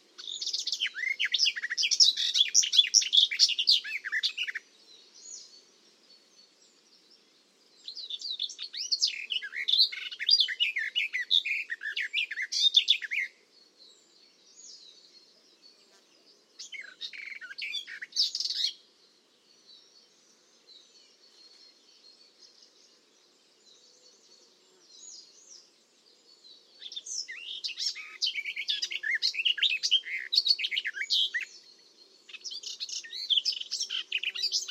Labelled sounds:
Garden Warbler (Sylvia borin)